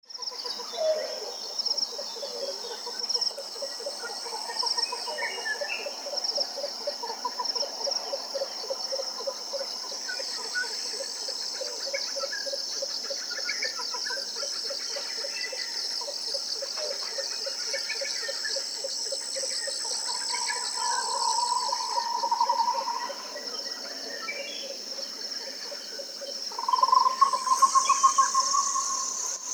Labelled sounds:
Great Blue Turaco (Corythaeola cristata)
- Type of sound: call, song
- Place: Sempaya, Semuliki National Park, Bundibugyo, Western Region, Uganda
- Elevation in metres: 700
- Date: 2015-03-07 06:19
- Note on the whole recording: At least three individuals present. Habitat: secondary evergreen forest, field